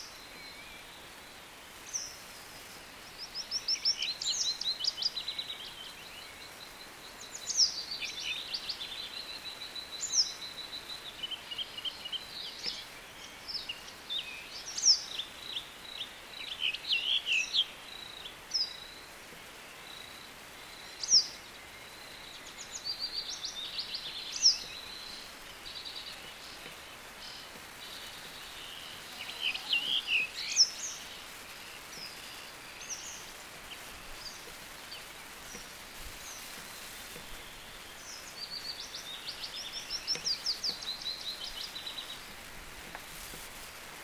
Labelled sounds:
Bluethroat (Luscinia svecica)